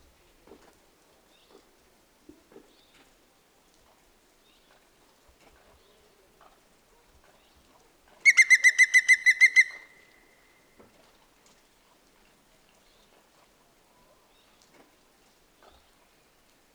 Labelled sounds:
Levaillant's Woodpecker (Picus vaillantii)
- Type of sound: song